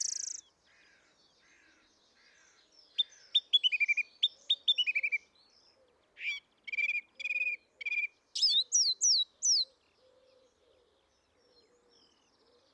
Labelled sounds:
Song Thrush (Turdus philomelos)